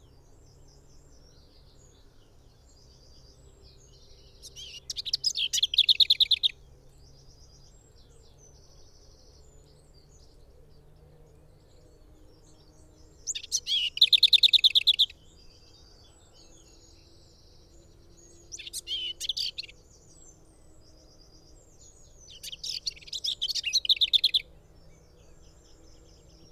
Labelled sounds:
Lesser Whitethroat (Curruca curruca)
- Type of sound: song